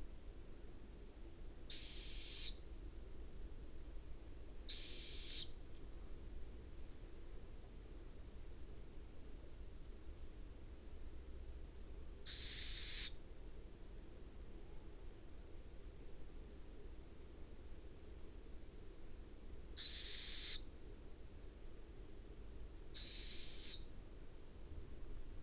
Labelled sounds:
Little Owl (Athene noctua)
- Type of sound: call